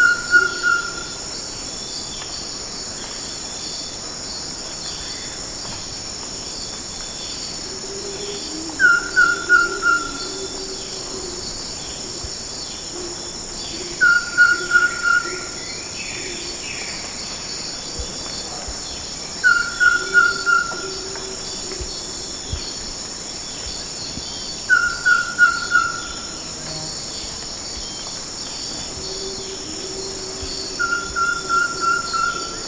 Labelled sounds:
Central American Pygmy Owl (Glaucidium griseiceps)
- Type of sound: song